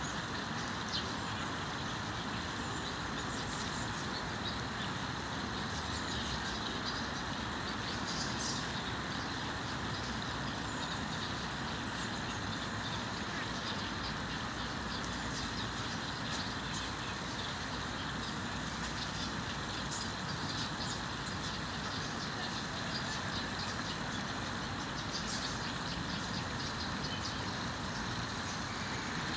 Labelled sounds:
Eurasian Reed Warbler (Acrocephalus scirpaceus)
- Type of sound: song